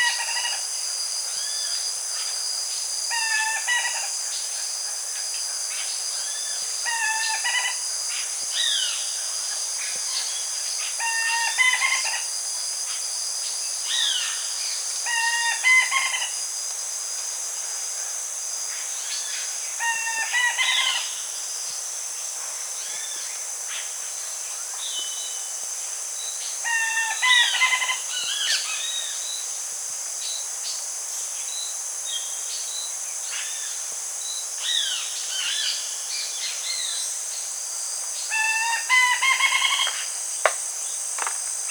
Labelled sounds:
Little Cuckoo (Coccycua minuta)